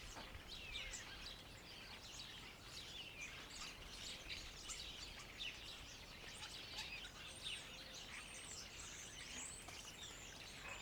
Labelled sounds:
Common Starling (Sturnus vulgaris)
- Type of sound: call